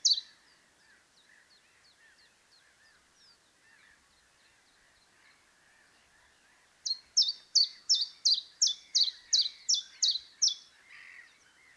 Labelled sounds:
Common Chiffchaff (Phylloscopus collybita)
- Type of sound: song